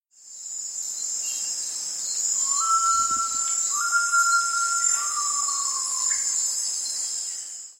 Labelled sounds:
Marail Guan (Penelope marail)
- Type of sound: aberrant, song
- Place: Montsinéry-Tonnegrande, Rivière des Cascades, French Guiana
- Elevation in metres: 10
- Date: 2019-10-13 18:30